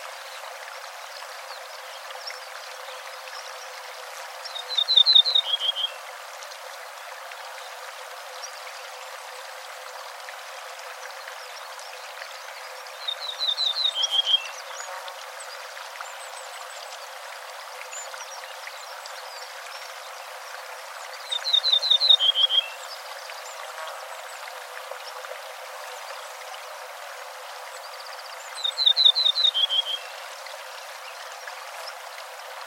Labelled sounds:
Ortolan Bunting (Emberiza hortulana)
- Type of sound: song